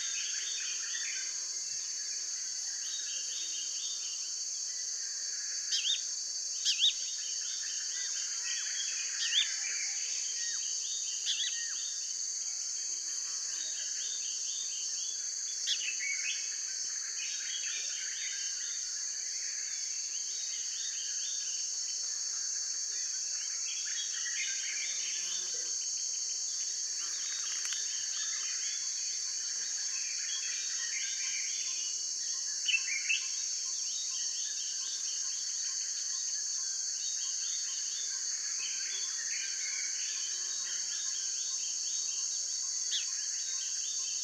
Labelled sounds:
Green-throated Sunbird (Chalcomitra rubescens)
- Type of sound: call